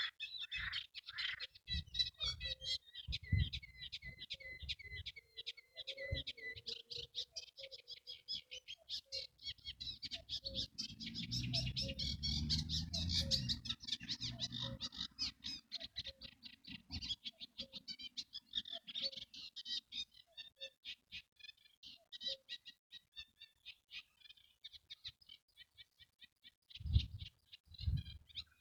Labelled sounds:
Eurasian Reed Warbler (Acrocephalus scirpaceus)
- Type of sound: song